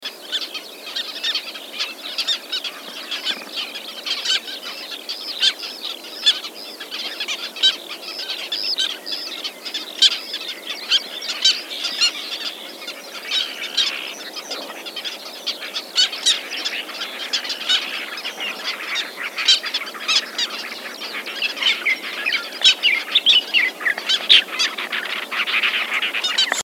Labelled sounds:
Saunders's Gull (Chroicocephalus saundersi)
- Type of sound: flight call
- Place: Yangkou mudflats, Nantong Shi, Jiangsu Sheng, China
- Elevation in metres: 0
- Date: 2016-05-05 13:00